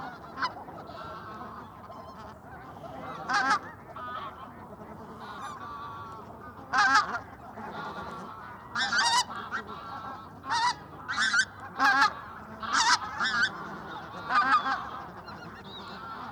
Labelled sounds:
Pink-footed Goose (Anser brachyrhynchus)
- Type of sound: call